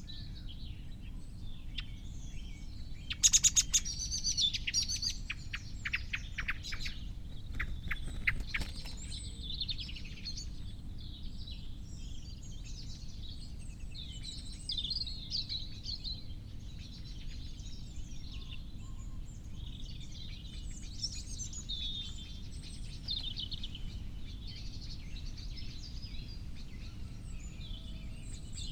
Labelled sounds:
Common Blackbird (Turdus merula)